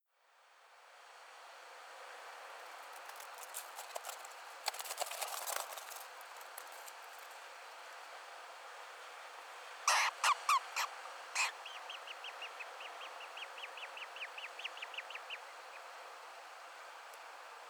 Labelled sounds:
Elliot's Storm Petrel (Oceanites gracilis)
- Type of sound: begging call, call
- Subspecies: gracilis
- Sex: female, male
- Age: adult, juvenile, nestling
- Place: Isla Chungungo, Chile
- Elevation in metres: 30
- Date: 2020-01-06 02:06